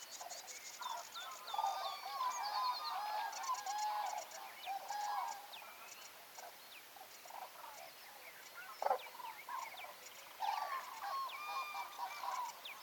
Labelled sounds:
Common Crane (Grus grus)
- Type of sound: call